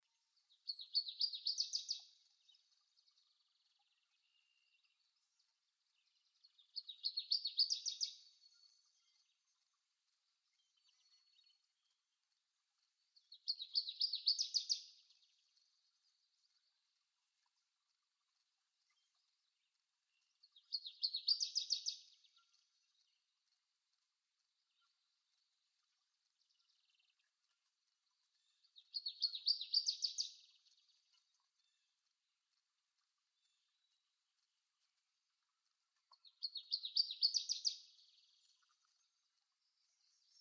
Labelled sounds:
Northern Waterthrush (Parkesia noveboracensis)
- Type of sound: song
- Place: Watts Flats Wildlife Management Area, Harmony (near Panama), Chautauqua County, New York, United States
- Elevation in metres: 440
- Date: 2019-05-15 09:00
- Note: Intervals shortened, High Pass Filter used